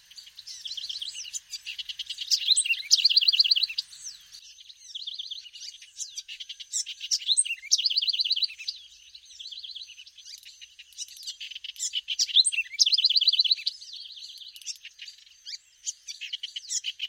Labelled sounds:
House Wren (Troglodytes aedon)
- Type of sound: song